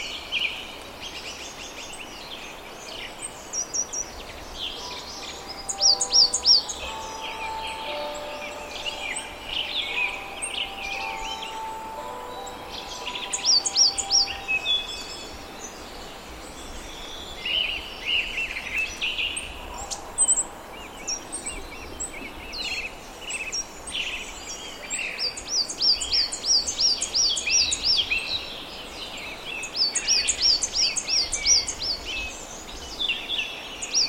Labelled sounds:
Coal Tit (Periparus ater)